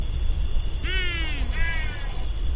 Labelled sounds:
Short-eared Owl (Asio flammeus)
- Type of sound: song
- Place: Córrego Cristal - Cristalina, Goiás., Brazil
- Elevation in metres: 990
- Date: 2010-03-24 03:00
- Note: Macho e fêmea duetando entre moitas de capim em área úmida do córrego Cristal